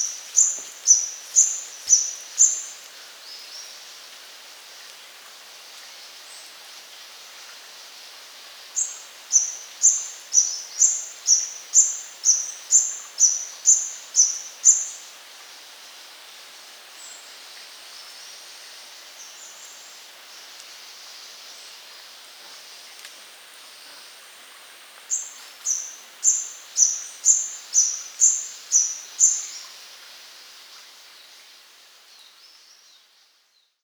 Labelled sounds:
Lovely Sunbird (Aethopyga shelleyi)
- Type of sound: song